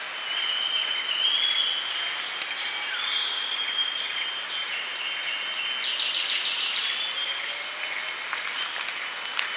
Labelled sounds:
Grey-headed Babbler (Stachyris poliocephala)